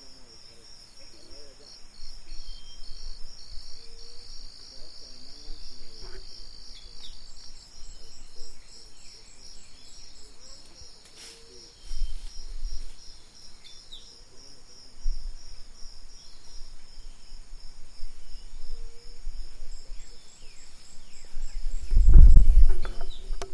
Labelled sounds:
Purple Honeycreeper (Cyanerpes caeruleus)
- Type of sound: call